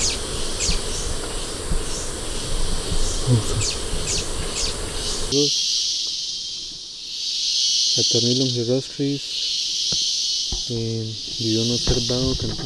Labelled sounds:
Long-billed Hermit (Phaethornis longirostris)
- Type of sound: song